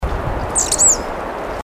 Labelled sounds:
Unstreaked Tit-Tyrant (Uromyias agraphia)
- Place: Abra Malaga, Peru
- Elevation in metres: 3682
- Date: 2008-07-26 13:00